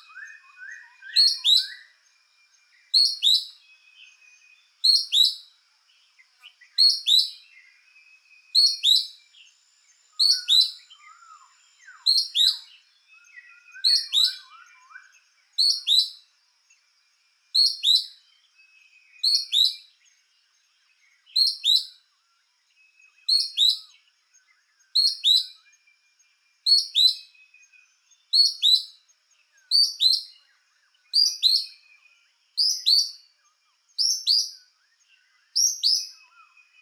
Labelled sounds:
Hodgson's Hawk-Cuckoo (Hierococcyx nisicolor)
- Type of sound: song